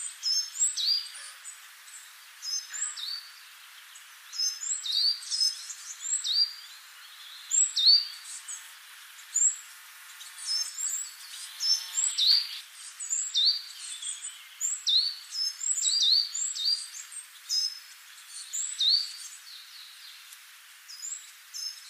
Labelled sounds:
Coal Tit (Periparus ater)
- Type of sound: call